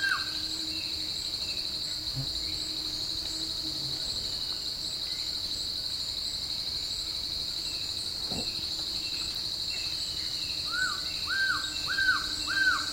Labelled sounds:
Guianan Trogon (Trogon violaceus)
- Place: PNN Chiribiquete, sararamano, Colombia
- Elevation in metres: 350
- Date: 2000-01-04